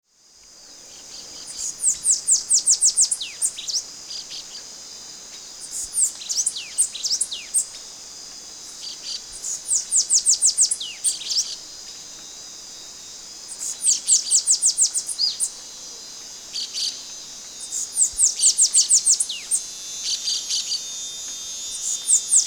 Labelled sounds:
Bananaquit (Coereba flaveola)
- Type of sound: song
- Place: Roura, auberge des orpailleurs, French Guiana
- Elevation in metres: 6
- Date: 2010-09-19